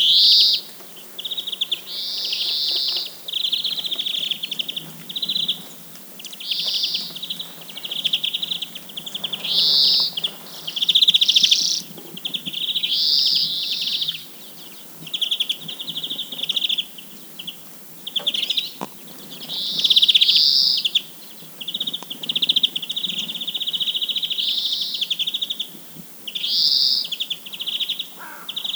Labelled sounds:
European Greenfinch (Chloris chloris)